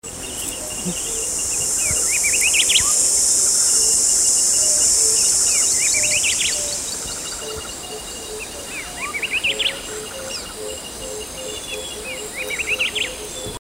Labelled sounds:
Tambourine Dove (Turtur tympanistria)
- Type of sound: song
- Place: Antwikwaa, Kakum National Park, Ghana
- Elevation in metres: 200
- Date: 2010-03-04
- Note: Both Blue-spotted and Tambourine singing here. Blue-spotted with the more drawn out beginning and the Tambourine deeper 'hoos, poops, or coos' I've read it described all three ways. Sorry about the Whitsling Cisticola in the middle. This was recorded in edge habitat. The Blue-spotted slightly closer in degraded and recently cut habitat, the Tambourine farther away in thick secondary forest